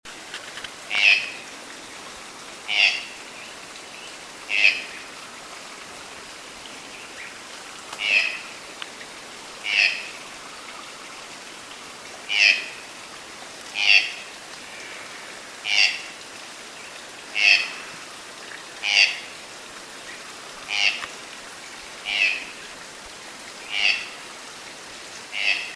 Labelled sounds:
Green-billed Toucan (Ramphastos dicolorus)
- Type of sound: call
- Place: Itamonte, Itamonte, Minas Gerais, Brazil
- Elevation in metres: 1700
- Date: 2015-01-16 11:06